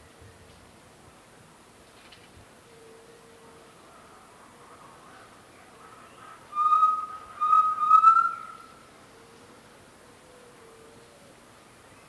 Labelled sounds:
Undulated Tinamou (Crypturellus undulatus)
- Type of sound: song